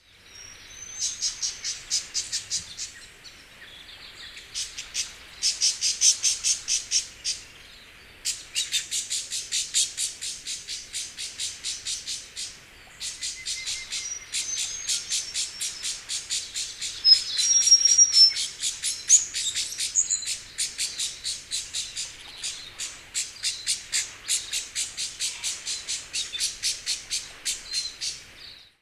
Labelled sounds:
Tasmanian Scrubwren (Sericornis humilis)
- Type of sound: alarm call
- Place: South Bruny, Tasmania, Australia
- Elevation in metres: 0
- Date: 2014-11-19 07:00